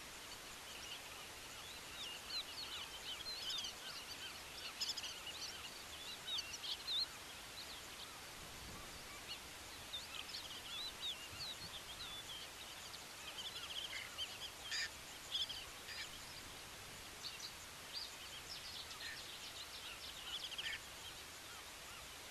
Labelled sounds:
Collared Pratincole (Glareola pratincola)